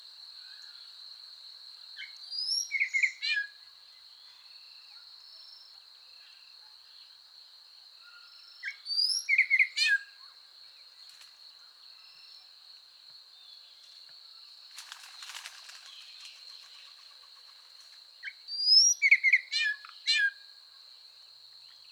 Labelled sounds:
Blue Mockingbird (Melanotis caerulescens)
- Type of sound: song
- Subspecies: caerulescens
- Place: SAn Agustin Etla, Lombriabono, Mexico
- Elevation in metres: 1700
- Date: 2022-05-29 19:56